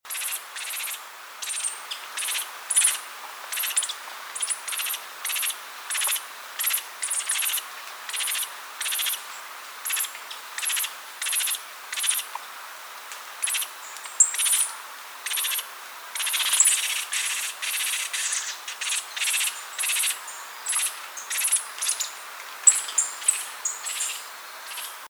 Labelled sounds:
Spangle-cheeked Tanager (Tangara dowii)
- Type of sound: call
- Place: Monteverde Cloudforest Reserve, Puntarenas, Costa Rica
- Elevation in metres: 1700
- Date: 2016-11-22 11:36